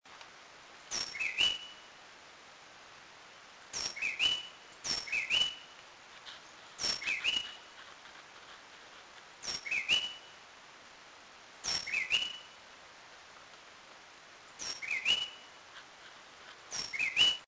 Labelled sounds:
Grey-breasted Wood Wren (Henicorhina leucophrys)
- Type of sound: song
- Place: Bosque Berlín, Bagua Grande, Utcubamba, Amazonas Region, Peru
- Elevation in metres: 2300
- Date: 2008-05-06 07:00
- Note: grabado en un parche de bosque montano, dos individuos a un metro del suelo